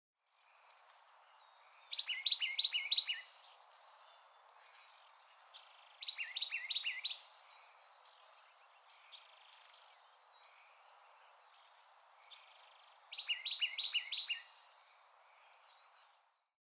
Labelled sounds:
Oak Titmouse (Baeolophus inornatus)
- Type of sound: song
- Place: Hollenbeck Canyon Trail, Jamul, San Diego County, California, United States
- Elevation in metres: 240
- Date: 2012-03-21 07:55